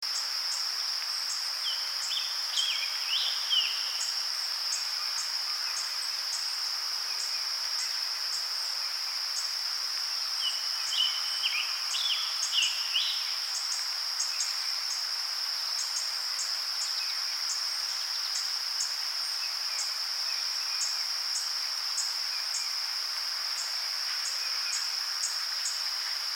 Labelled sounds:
Scarlet Tanager (Piranga olivacea)
- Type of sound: song
- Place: Lake Wallenpuapak House, Pike County, Pennsylvania, United States
- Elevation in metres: 380
- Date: 2018-08-05 08:36